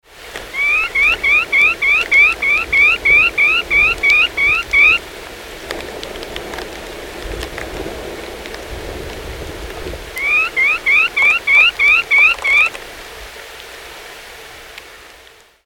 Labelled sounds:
Great Knot (Calidris tenuirostris)
- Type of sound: alarm call
- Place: Trevozhnaya, Golden Ridge, Anadyrsky District, Chukotka Autonomous Okrug, Russian Federation
- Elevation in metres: 264
- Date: 2017-06-16 11:00